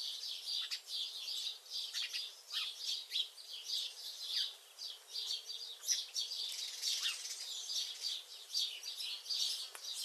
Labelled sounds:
House Sparrow (Passer domesticus)